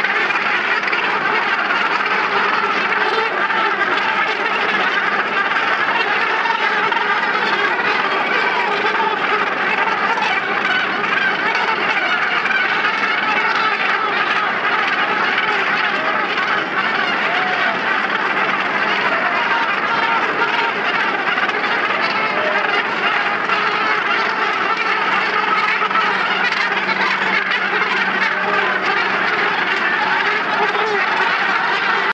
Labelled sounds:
Cape Gannet (Morus capensis)
- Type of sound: colony with thousands calling